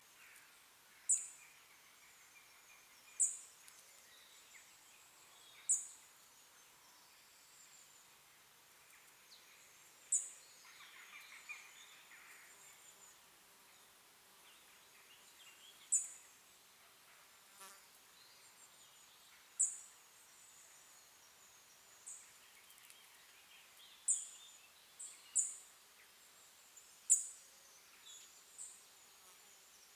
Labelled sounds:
Hawfinch (Coccothraustes coccothraustes)
- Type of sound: call
- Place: Mundford, Norfolk, United Kingdom
- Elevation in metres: 20
- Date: 2020-05-31 09:00